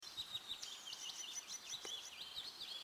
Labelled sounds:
Willow Warbler (Phylloscopus trochilus)
- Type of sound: song
- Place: Nantes, Loire-Atlantique, Pays de la Loire, France
- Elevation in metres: 40
- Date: 2021-03-25 09:30